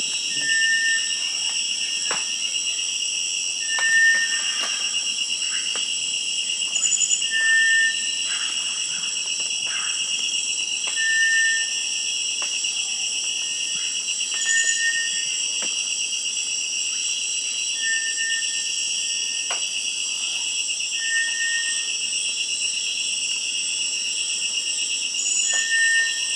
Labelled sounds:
Cinereous Tinamou (Crypturellus cinereus)
- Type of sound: song
- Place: Reserva Natural Palmarí, Rio Javarí, AM, Brazil
- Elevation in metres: 80
- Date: 2018-10-23 17:00